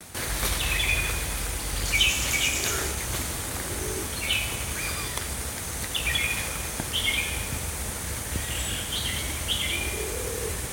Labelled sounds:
Green Imperial Pigeon (Ducula aenea)
- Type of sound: call, flight call
- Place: South Andaman, Andaman and Nicobar Islands, India
- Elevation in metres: 10
- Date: 2019-08-14 13:00